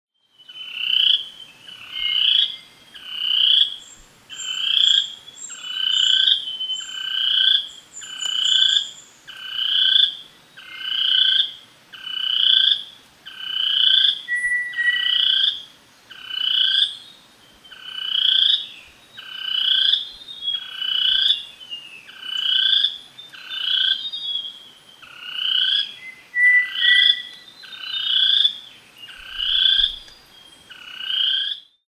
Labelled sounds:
Spillmann's Tapaculo (Scytalopus spillmanni)
- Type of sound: begging call
- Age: adult
- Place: Mindo, Pichincha, Ecuador
- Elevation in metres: 2050
- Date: 2020-02-29 09:00